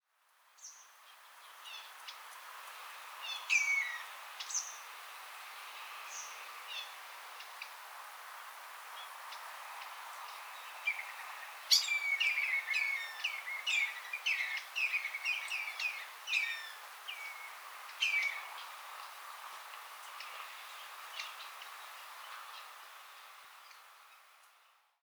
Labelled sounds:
Common Redshank (Tringa totanus)
- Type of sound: call
- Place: Bang Pakong, Bang Pakong District, Chachoengsao, Thailand
- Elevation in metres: 0
- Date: 2021-12-20 13:00